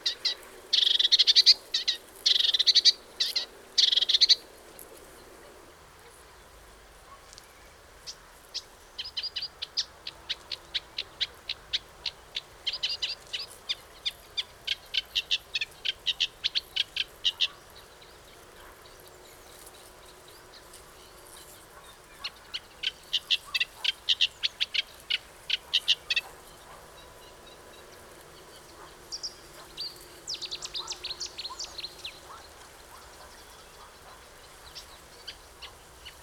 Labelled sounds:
Eurasian Reed Warbler (Acrocephalus scirpaceus)